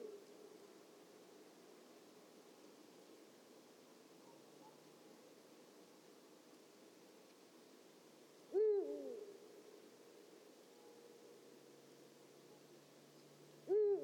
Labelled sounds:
Eurasian Eagle-Owl (Bubo bubo)
- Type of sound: song